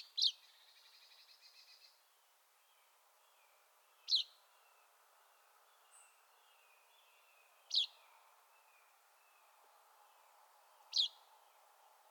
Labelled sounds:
Common Chaffinch (Fringilla coelebs)
- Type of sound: call